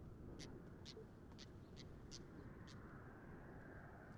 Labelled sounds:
Red-tailed Wheatear (Oenanthe chrysopygia)
- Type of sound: call
- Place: Jebel Towki - southern Wadi, Saudi Arabia
- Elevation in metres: 10
- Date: 2022-12-07 08:00